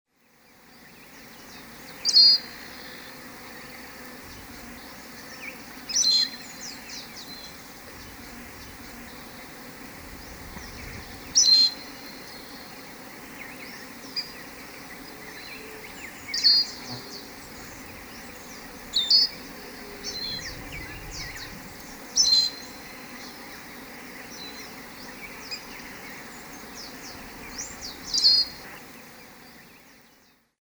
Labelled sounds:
Andean Slaty Thrush (Turdus nigriceps)
- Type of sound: call
- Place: Loja: SE of Celica, Ecuador
- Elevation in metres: 1550